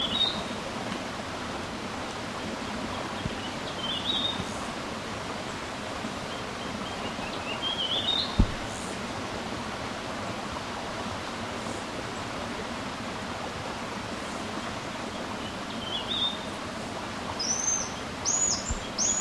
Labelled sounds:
Russet-crowned Warbler (Myiothlypis coronata)
- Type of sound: song
- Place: Soatá, Alto Onzaga, Santander, Colombia
- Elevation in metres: 2500
- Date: 2005-10-04 5:40